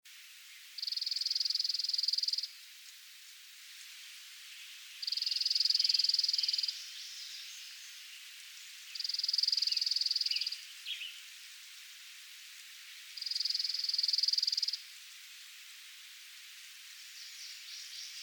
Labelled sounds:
Dark-eyed Junco (Junco hyemalis)
- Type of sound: song
- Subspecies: thurberi
- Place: Santa Ana River Valley, San Bernardino Mountains, United States
- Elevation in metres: 2000
- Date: 2001-06-03 12:20